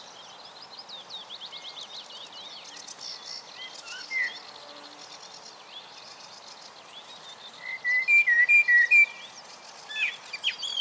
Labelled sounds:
Common Blackbird (Turdus merula)
- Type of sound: song